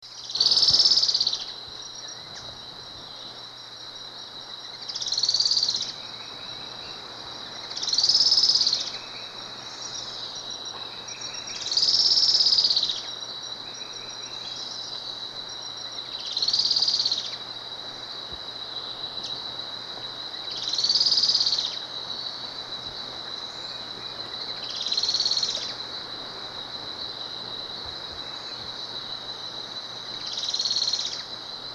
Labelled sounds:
Olivaceous Woodcreeper (Sittasomus griseicapillus)
- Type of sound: song
- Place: Estación Biológica Las Cruces, San Vito de Coto Brus, Puntarenas, Costa Rica